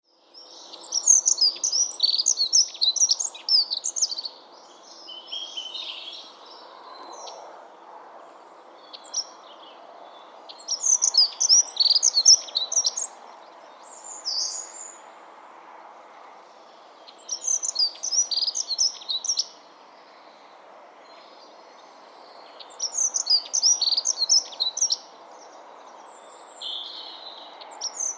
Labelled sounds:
Dunnock (Prunella modularis)
- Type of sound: song
- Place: Vao dos Bois, A Pereira, Santa Comba, Galicia, Spain
- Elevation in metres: 300
- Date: 2022-03-19 12:00